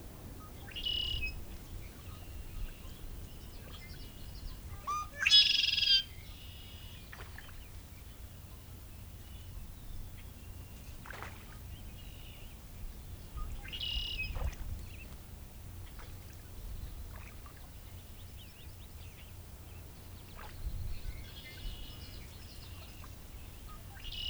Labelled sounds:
Red-winged Blackbird (Agelaius phoeniceus)
- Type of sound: song
- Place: Hillman Marsh Conservation Area, Essex County, Ontario, Canada
- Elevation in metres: 180
- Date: 2023-05-18 08:00